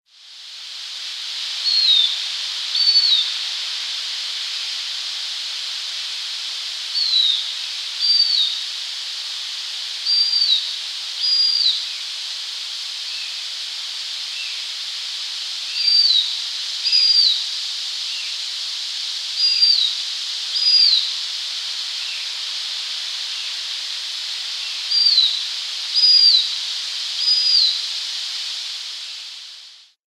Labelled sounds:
Chilean Hawk (Accipiter chilensis)
- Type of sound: song
- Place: PN Lanin-Laguna Verde, Neuquen, Argentina
- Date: 2002-01-26